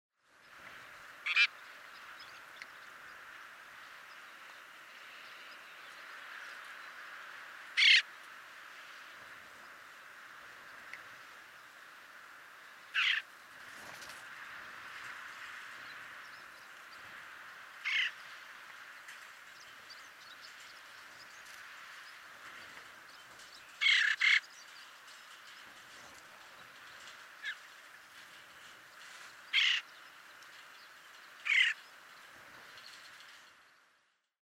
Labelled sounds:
Tibetan Snowfinch (Montifringilla henrici)
- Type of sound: call
- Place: Er La pass, Qinghai, China
- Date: 2019-07-11 12:00